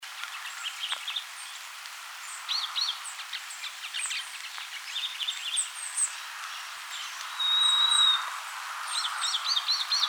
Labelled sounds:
Harris's Sparrow (Zonotrichia querula)
- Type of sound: call, song
- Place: ESE Anderson, TX, United States
- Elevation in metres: 115
- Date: 2011-12-26 09:25
- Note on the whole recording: Natural vocalizations from birds near bird feeders in company of other Zonotrichia in hedgerow. Definite song from this species at 1:12, otherwise, descending 'seeu', loud 'wi-di wi-di', 'chew-chew-chew' and Turdus-like 'jee jee jee' calls from this species. 'Edited to remove competing (and confusing) vocalizations from other Zonotrichia. Could not see vocalizing birds to determine age. Group of about 10 individuals. Light rain falling